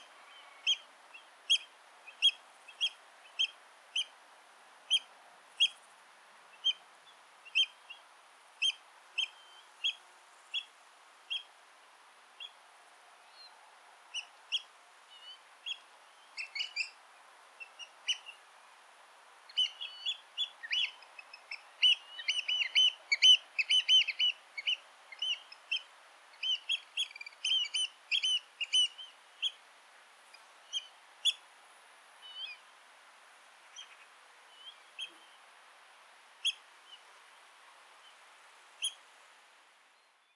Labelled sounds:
Eurasian Oystercatcher (Haematopus ostralegus)
- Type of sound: call